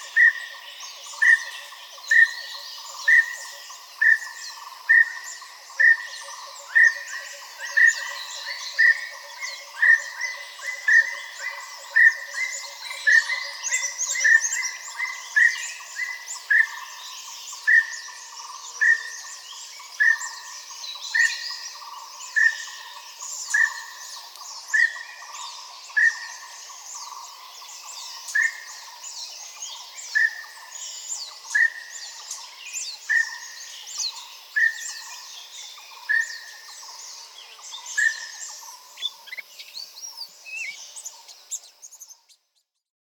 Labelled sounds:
Blue-eared Barbet (Psilopogon duvaucelii)
- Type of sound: call